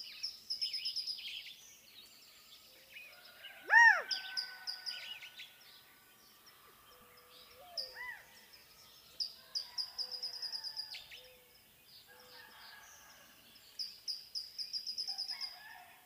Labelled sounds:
California Quail (Callipepla californica)